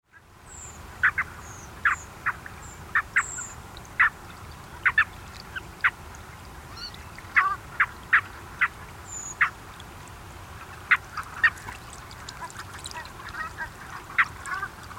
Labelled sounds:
Red Knot (Calidris canutus)
- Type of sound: call
- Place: Hønespidsen, Sønderho, Fanø, Denmark
- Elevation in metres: 0
- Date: 2020-10-30 09:30
- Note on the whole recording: 6 Red Knots fouraging on the beach at high tide